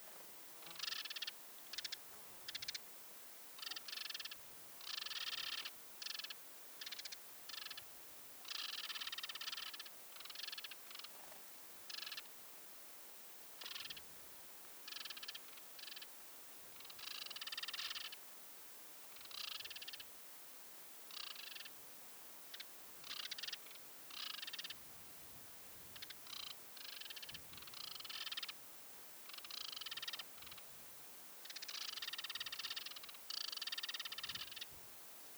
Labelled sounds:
Desert Sparrow (Passer simplex)
- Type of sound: call
- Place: Aousserd road, Western Sahara, Morocco
- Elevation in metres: 300
- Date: 2024-01-02 19:30
- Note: Calls from a party in an acacia tree at dusk